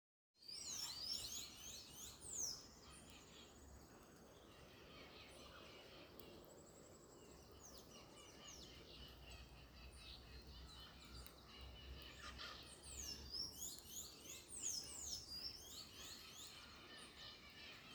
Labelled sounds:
Sayaca Tanager (Thraupis sayaca)
- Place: Camping Samay Cochuna, Chicligasta, Tucumán, Argentina
- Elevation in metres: 1200
- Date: 2022-01-05 10:30
- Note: Se registra el canto al inicio y al final de la grabación. Sonido muy frecuente y repetido. Se resalta la abundancia de ejemplares en la zona, quizás 3 o 4 continuamente vocalizando. Se escucharon las vocalizaciones en el estrato alto, en la copa de árboles grandes de quizás 15 o 20 metros. No se pudo observar ningún ejemplar directamente pero si se observó la silueta de algunos desplazándose por la copa de los árboles. Silueta pequeña, quizás del tamaño de un Celestino o menor. Intenté identificarlo con guía y cantos de la base de datos de Audiornis y no pude encontrar la especie